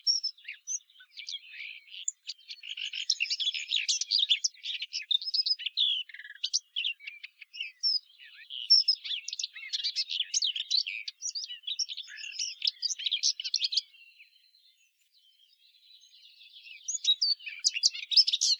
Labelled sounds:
Common Whitethroat (Curruca communis)
- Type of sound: song